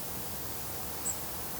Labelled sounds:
European Robin (Erithacus rubecula)
- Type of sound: flight call
- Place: Amersfoort, Amersfoort, Utrecht, Netherlands
- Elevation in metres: 30
- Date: 2020-09-13 04:20
- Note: Any suggestion? Heard during nocmig recording from rooftop. Cheers, Frank